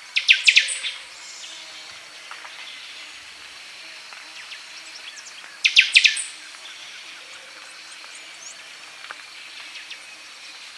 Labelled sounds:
Buffy-fronted Seedeater (Sporophila frontalis)
- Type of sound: song